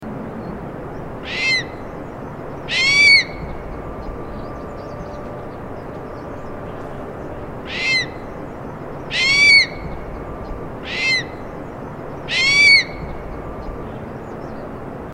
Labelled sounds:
Black Eagle (Ictinaetus malaiensis)
- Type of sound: call
- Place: Nainital Uttarakhand, India
- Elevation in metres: 2100
- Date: 2017-08-23 14:30